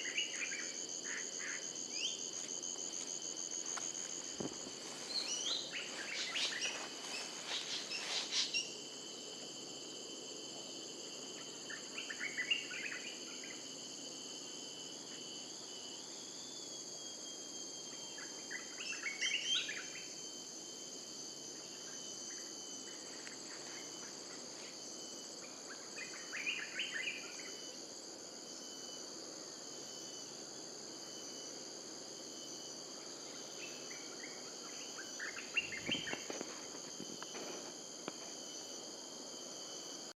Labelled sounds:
Crow-billed Drongo (Dicrurus annectens)